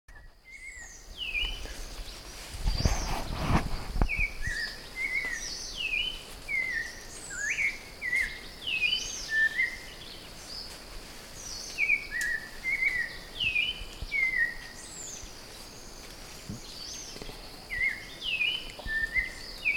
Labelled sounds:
Clay-colored Thrush (Turdus grayi)
- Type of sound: song
- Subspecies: megas
- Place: RN Dipilto-Jalapa--Sendero Las Huellas del Mogoton (arriba del 1600 m), Nueva Segovia, Nicaragua
- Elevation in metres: 1900
- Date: 2016-06-17 06:00
- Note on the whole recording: Bird singing from evergreen broad-leafed trees at the edge of a coffee plantation